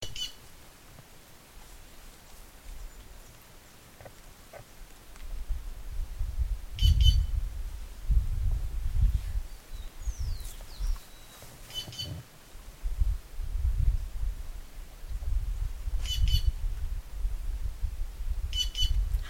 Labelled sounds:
Inca Jay (Cyanocorax yncas)
- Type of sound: call
- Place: San Sebastián de La Castellana, municipio El Retiro, departamento de Antioquia, Colombia
- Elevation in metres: 2800
- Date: 2014-11-16 08:10